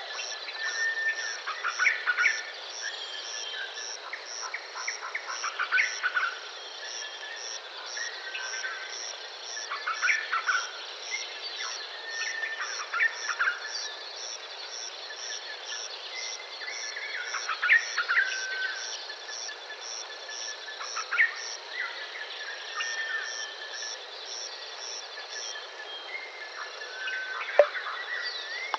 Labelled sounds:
Little Greenbul (Eurillas virens)
- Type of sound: song